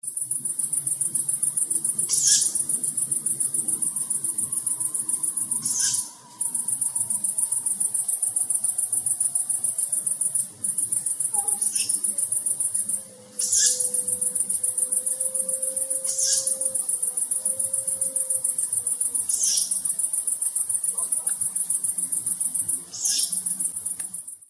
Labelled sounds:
Tawny Owl (Strix aluco)
- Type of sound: call
- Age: juvenile
- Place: Mt. Subasio Regional Park, Umbria Region, Italy
- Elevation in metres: 420
- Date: 2015-06-29 23:00
- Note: Juvenile call in deciduous forest,alonside Tescio river.Sound filtered to reduce wind's noise